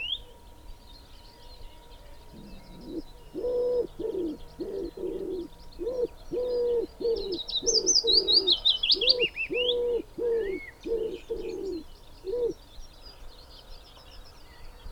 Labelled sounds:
Willow Warbler (Phylloscopus trochilus)
- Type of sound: song